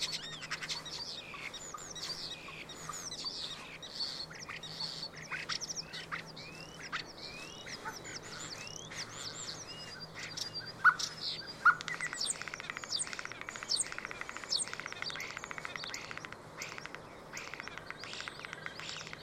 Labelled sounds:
Common Starling (Sturnus vulgaris)
- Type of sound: song